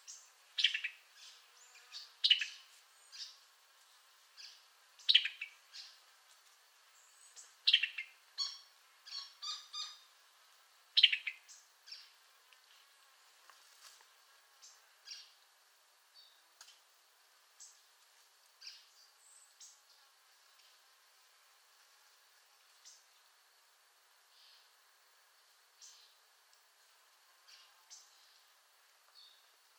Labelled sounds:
Summer Tanager (Piranga rubra)
- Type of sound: call